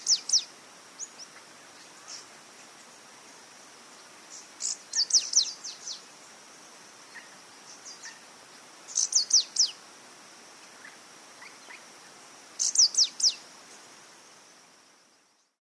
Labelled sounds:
Black-faced Grosbeak (Caryothraustes poliogaster)
- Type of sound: song